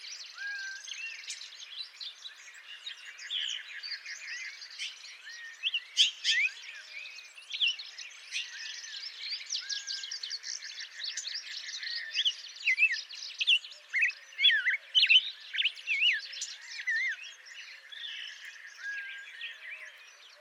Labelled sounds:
Black-headed Grosbeak (Pheucticus melanocephalus)
- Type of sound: song